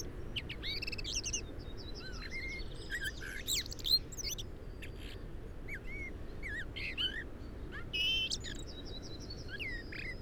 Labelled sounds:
Common Blackbird (Turdus merula)
- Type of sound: song